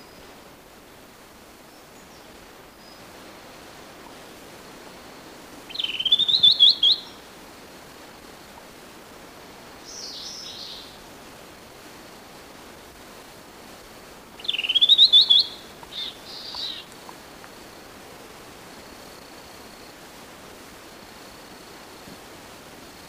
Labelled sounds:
Grey-bellied Wren-Babbler (Spelaeornis reptatus)
- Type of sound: song